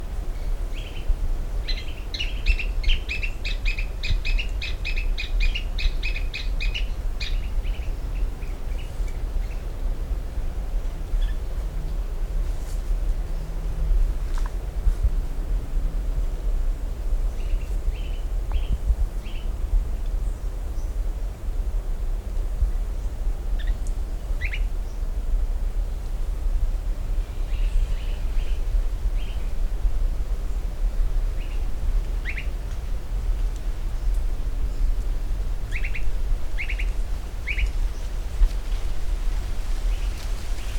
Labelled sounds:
Yellow Tyrannulet (Capsiempis flaveola)
- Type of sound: Song
- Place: Old Gamboa Road, Panama Province, Panama
- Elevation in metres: 100
- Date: 2007-11-19